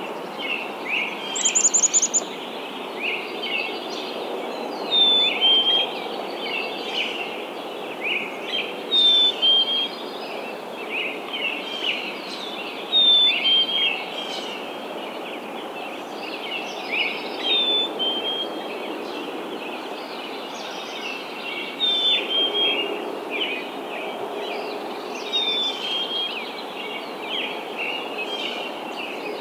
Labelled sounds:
Black-capped Chickadee (Poecile atricapillus)
- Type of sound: call